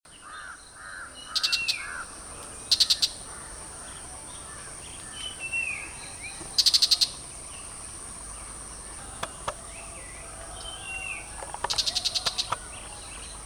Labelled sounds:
Brown Shrike (Lanius cristatus)
- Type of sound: call
- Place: Manipal, India
- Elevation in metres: 80
- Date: 2012-10-18 08:00